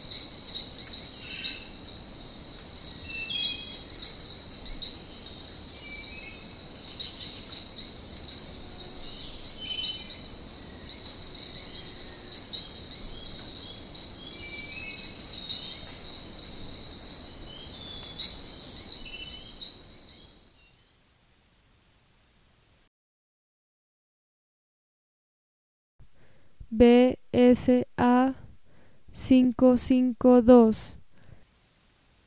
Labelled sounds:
Speckled Nightingale-Thrush (Catharus maculatus)